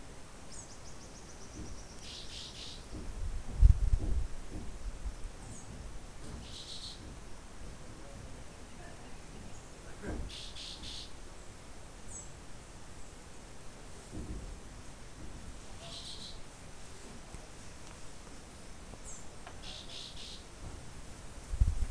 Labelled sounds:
Chestnut-bellied Euphonia (Euphonia pectoralis)
- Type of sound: song
- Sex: male
- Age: adult
- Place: Bocaina de Minas, Minas Gerais, Brazil
- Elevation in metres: 1100
- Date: 2023-07-12 07:00